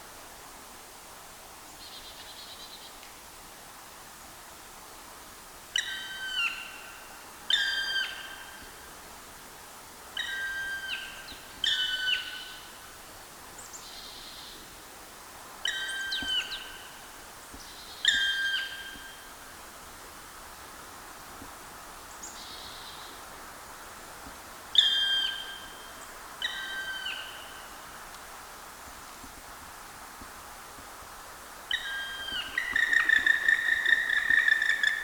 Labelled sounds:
Black Woodpecker (Dryocopus martius)